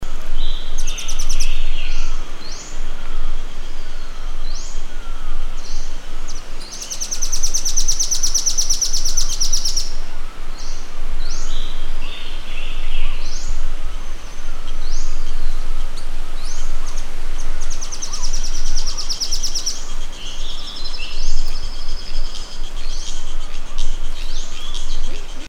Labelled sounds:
Beautiful Nuthatch (Sitta formosa)
- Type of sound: song
- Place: Eaglenest Wildlife Sanctuary, Arunachal Pradesh, India
- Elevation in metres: 1300
- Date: 2011-04-21 11:00